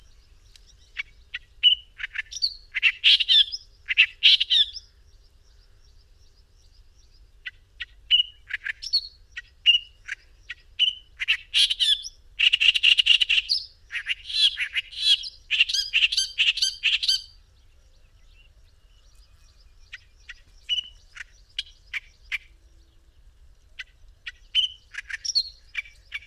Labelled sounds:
Clamorous Reed Warbler (Acrocephalus stentoreus)
- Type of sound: song
- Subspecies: stentoreus
- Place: Kibbutz Ein Hamifratz Fish ponds, Israel
- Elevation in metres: 0
- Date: 2019-04-08 09:00